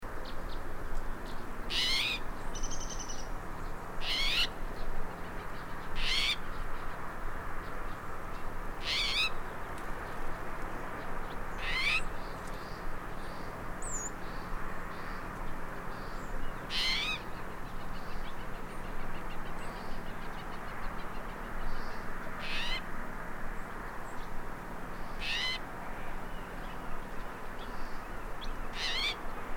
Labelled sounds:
Spotted Towhee (Pipilo maculatus)
- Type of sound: adult female; RECR T3 and COHA calls in background Recorded on a Marantz PMD661 recorder using a Sennheiser ME66 microphone. playback-used:no